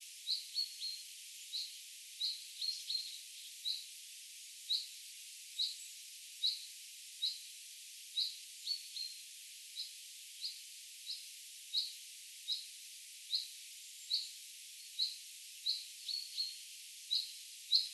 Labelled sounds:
Common Chaffinch (Fringilla coelebs)
- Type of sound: alarm call, call
- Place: East of awo-Senioren Haunstetten - near Augsburg, Germany
- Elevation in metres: 500
- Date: 2015-06-14 09:00
- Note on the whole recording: in mixed forest --- sound was trapped